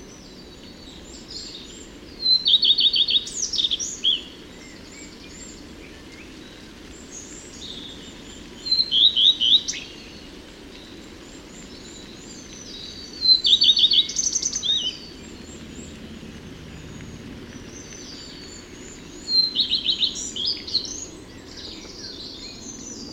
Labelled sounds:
Common Redstart (Phoenicurus phoenicurus)
- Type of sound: song